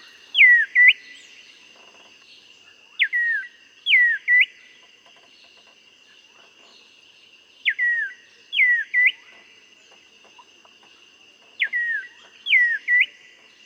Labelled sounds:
African Emerald Cuckoo (Chrysococcyx cupreus)
- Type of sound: song